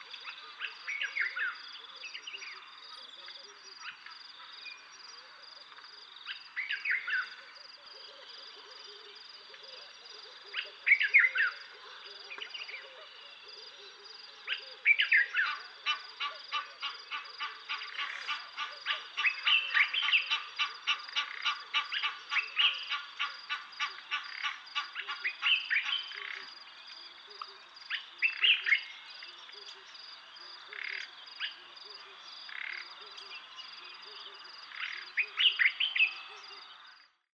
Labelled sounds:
Common Bulbul (Pycnonotus barbatus)
- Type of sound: song